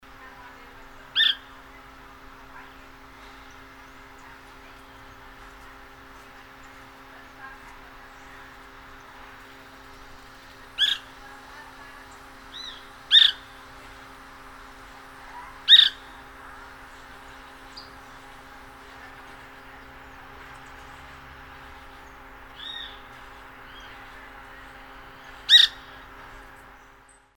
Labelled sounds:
Cliff Flycatcher (Hirundinea ferruginea)
- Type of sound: call
- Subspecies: bellicosa
- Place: Serra dos Carajás. In the mine town, Brazil
- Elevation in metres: 340
- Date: 2005-10-26 13:50
- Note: On hotel balcony